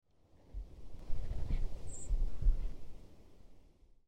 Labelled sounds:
Eyebrowed Thrush (Turdus obscurus)
- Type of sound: call
- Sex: female
- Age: juvenile
- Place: Khurkh Bird Ringing Station, Binder, Khentii, Mongolia
- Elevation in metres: 1100
- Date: 2022-08-30 08:00
- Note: Call during release after ringing